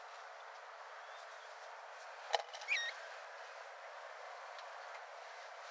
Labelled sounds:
American Golden Plover (Pluvialis dominica)
- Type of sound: call
- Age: adult
- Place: Cóig Peighinnean, Na h-Eileanan an Iar, Scotland, United Kingdom
- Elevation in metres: 10
- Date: 2023-09-15 09:21
- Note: Single call of a vagrant adult American Golden Plover, sound clipped to remove vehicle noise